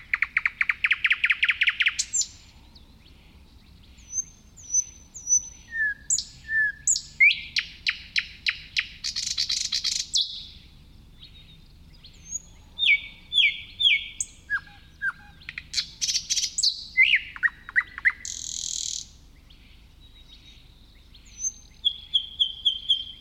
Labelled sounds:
Thrush Nightingale (Luscinia luscinia)
- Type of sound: song